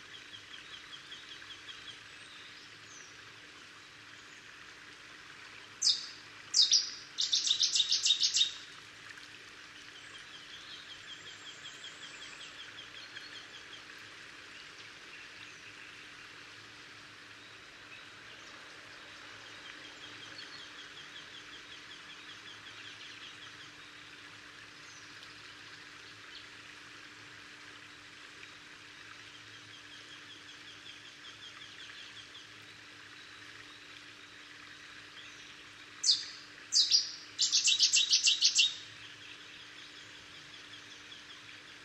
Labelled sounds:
Cetti's Warbler (Cettia cetti)
- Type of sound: song